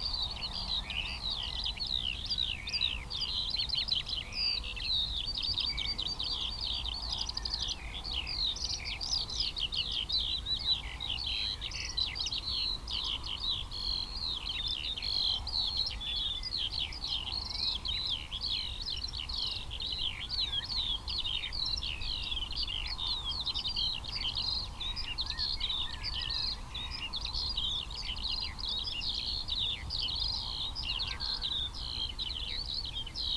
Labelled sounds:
Eurasian Skylark (Alauda arvensis)
- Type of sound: song